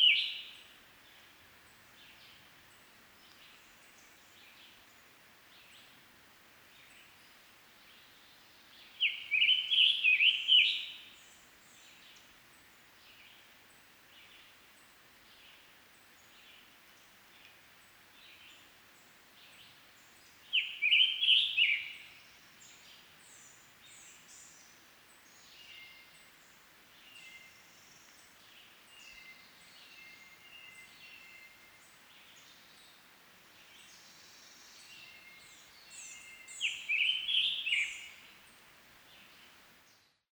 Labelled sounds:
Scarlet Tanager (Piranga olivacea)
- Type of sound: song